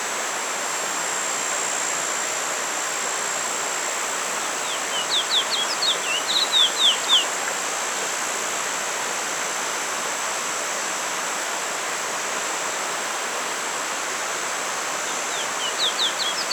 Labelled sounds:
Chestnut-bellied Seed Finch (Sporophila angolensis)
- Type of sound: song by a male